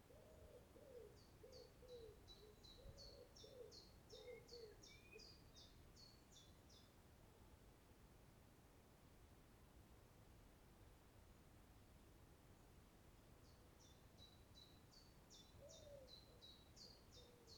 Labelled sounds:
Common Chiffchaff (Phylloscopus collybita)